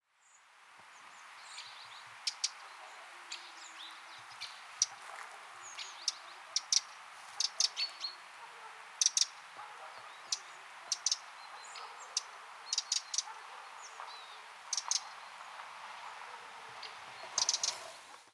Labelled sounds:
Eurasian Wren (Troglodytes troglodytes)
- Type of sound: call
- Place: Kallaste, Peipsiääre Parish, Tartu maakond, Estonia
- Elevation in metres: 40
- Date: 2022-10-02 09:00